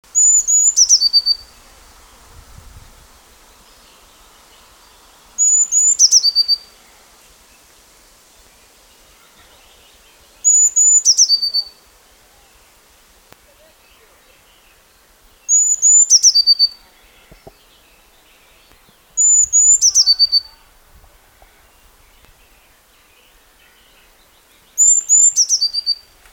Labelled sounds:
Eurasian Blue Tit (Cyanistes caeruleus)
- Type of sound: song
- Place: Örebro Municipality, Örebro län, Sweden
- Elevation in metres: 100
- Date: 2017-05-17 10:00